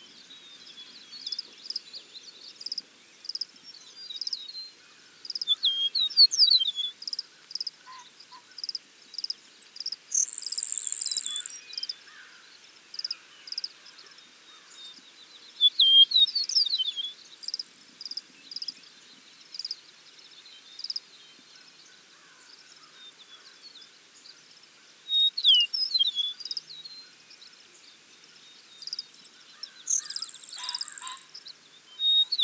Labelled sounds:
Eastern Meadowlark (Sturnella magna)
- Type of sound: song